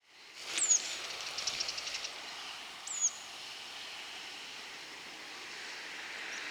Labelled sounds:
Red-throated Pipit (Anthus cervinus)
- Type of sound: flight call
- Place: Arrondissement de Bastia (near Rogliano), Haute-Corse, Corsica, France
- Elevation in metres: 10
- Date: 2023-04-28 18:00